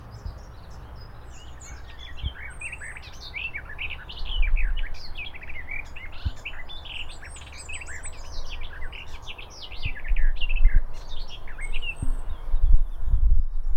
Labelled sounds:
Garden Warbler (Sylvia borin)
- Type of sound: song
- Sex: male
- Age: adult
- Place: Plévin, Côtes-d'Armor, Bretagne, France
- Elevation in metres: 190
- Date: 2020-05-16 10:00